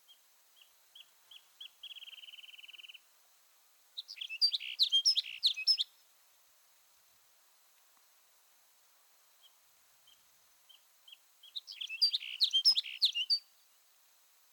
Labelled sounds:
Bell's Sparrow (Artemisiospiza belli)
- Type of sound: song